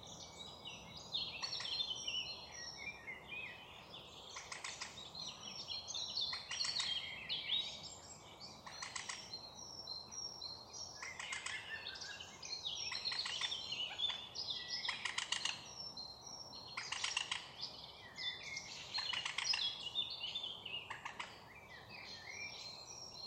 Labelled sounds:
Common Moorhen (Gallinula chloropus)
- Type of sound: alarm call